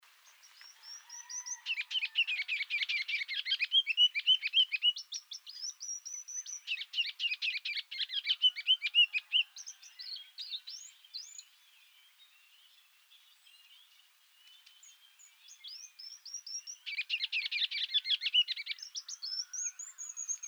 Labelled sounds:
Ruby-crowned Kinglet (Corthylio calendula)
- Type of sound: song
- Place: Rancho Santa Barbara, Sonora, Mexico
- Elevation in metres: 1300
- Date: 2016-03-22 06:43
- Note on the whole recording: song by wintering (or migrant) bird; different individual from the one singing in the background of the Brown-backed Solitarie recording earlier (only as a solitaire recording)